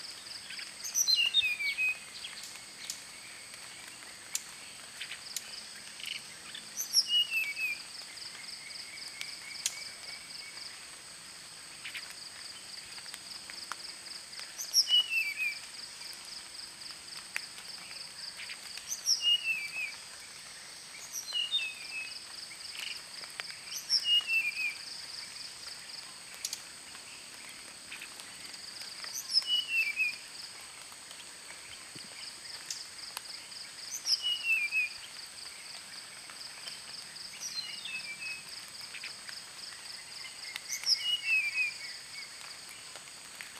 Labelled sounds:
Mangrove Blue Flycatcher (Cyornis rufigastra)
- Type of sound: call, song
- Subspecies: rufigastra
- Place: Kuala Selangor, Selangor., Malaysia
- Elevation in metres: 10
- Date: 2023-03-03 08:00